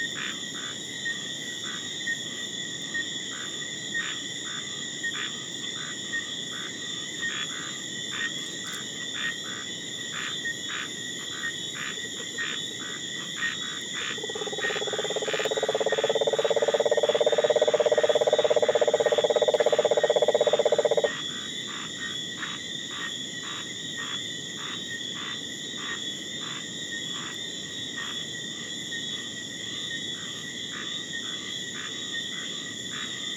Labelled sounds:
Marine Toad (Rhinella marina)
- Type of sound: advertisement call